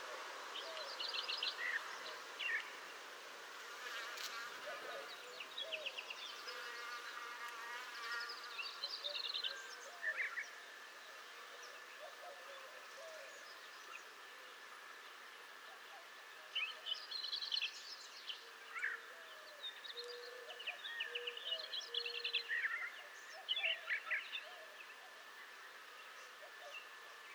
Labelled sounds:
Lincoln's Sparrow (Melospiza lincolnii)